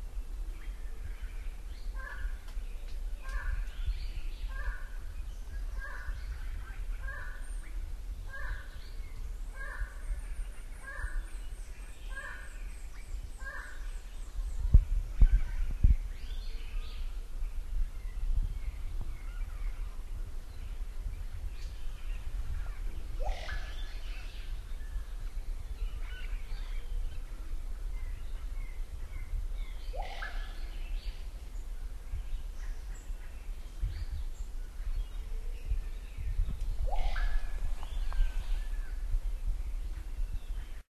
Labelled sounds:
Highland Tinamou (Nothocercus bonapartei)